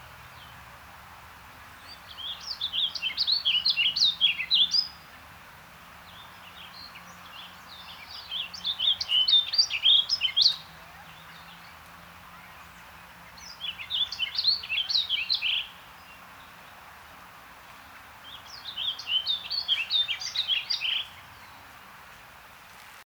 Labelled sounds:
Warbling Vireo (Vireo gilvus)
- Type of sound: song